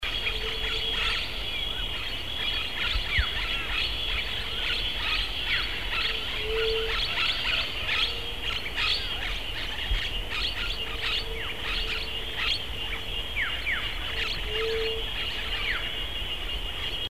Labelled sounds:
Blue-headed Parrot (Pionus menstruus)
- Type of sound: call
- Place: Reserva Los Besotes_Vereda Los Besotes (Cerro Los Besotes), municipio Valledupar, Cesar, Colombia
- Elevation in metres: 370
- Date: 2001-05-27 08:03